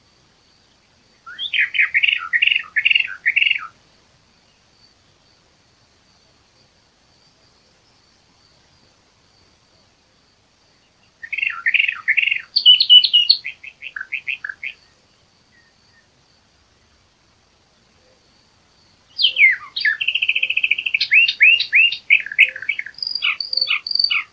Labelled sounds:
Eastern Orphean Warbler (Curruca crassirostris)
- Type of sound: song